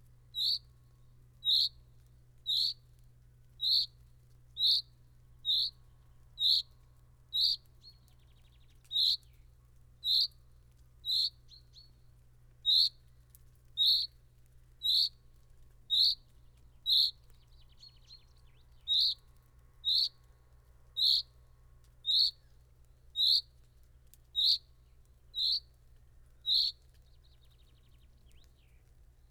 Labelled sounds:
Common Chaffinch (Fringilla coelebs)
- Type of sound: call